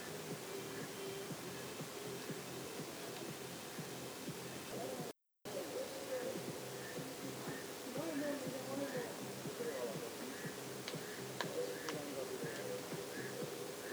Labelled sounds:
Mallard (Anas platyrhynchos)
- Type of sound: nocturnal flight call